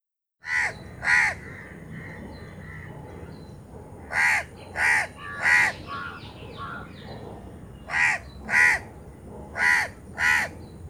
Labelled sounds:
House Crow (Corvus splendens)
- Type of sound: call
- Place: Indian Institute of Technology Bombay, Mumbai Suburban, Maharashtra, India
- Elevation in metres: 50
- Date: 2020-07-18 16:00